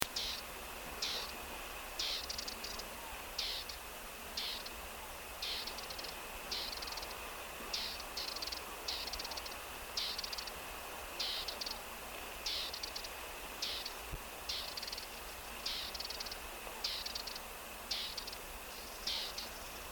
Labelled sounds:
Dartford Warbler (Curruca undata)
- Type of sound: call
- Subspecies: undata
- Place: Corbara, Haute-Corse, Corse, France
- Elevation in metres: 30
- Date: 2019-07-14 08:30